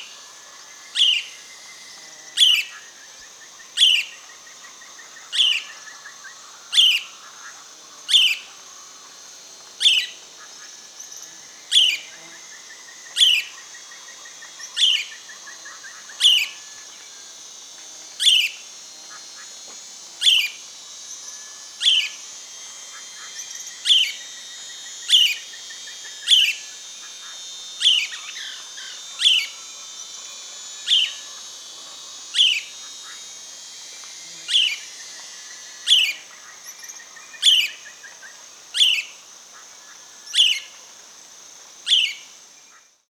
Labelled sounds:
Boat-billed Flycatcher (Megarynchus pitangua)
- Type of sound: dawn song